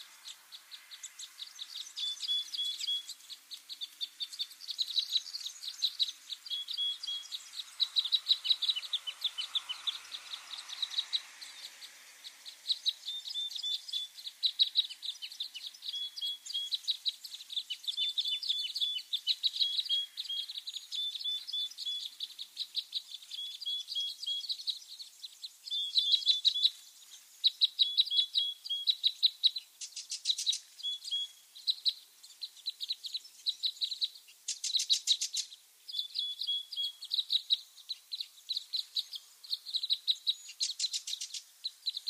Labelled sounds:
Red Crossbill (Loxia curvirostra)